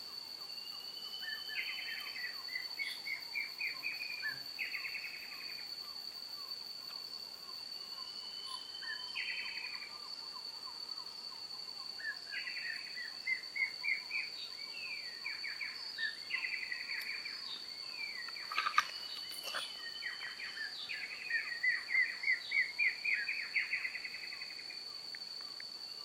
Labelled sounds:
Blackish Antbird (Cercomacroides nigrescens)
- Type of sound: duet, song
- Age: adult
- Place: Sinop, Cascalheiras - Mato Grosso, Brazil
- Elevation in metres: 340
- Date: 2022-09-18 6:34
- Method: in the hand